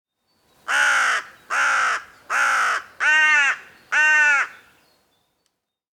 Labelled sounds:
Hooded Crow (Corvus cornix)
- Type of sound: call
- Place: Darkesh, Maneh Va Samalqan, North Khorasan Province, Iran
- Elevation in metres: 1600
- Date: 2022-04-30 11:45